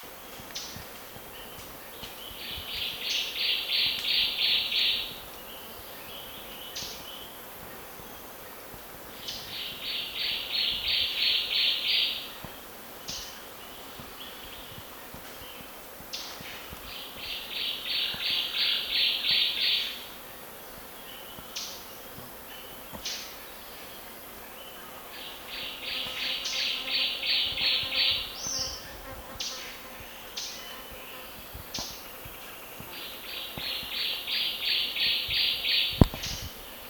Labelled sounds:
Evergreen Forest Warbler (Bradypterus lopezi)
- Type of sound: song
- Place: Vikongwa camp and general area, Ndundulu, Udzungwa Mts, Tanzania
- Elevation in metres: 1510
- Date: 2018-11-04 11:37